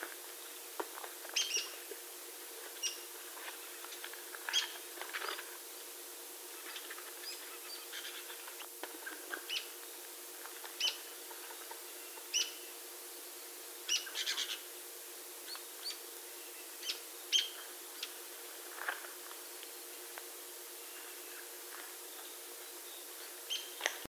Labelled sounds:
Arizona Woodpecker (Leuconotopicus arizonae)
- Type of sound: call